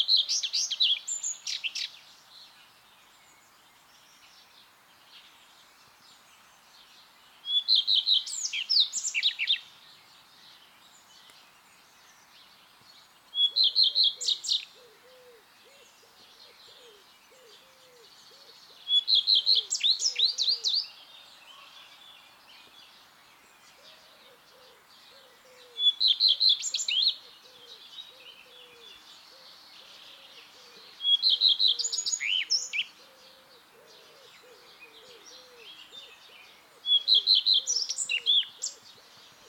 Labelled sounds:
Common Redstart (Phoenicurus phoenicurus)
- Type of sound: song